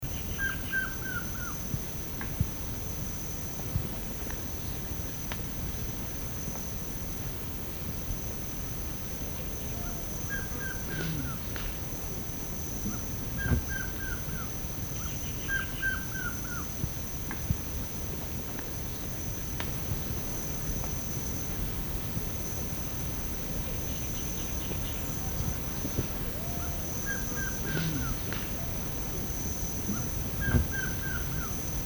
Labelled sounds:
Lilac Kingfisher (Cittura cyanotis)
- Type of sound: song
- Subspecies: cyanotis
- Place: Sulawesi, Kosinggolan, Indonesia
- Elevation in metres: 160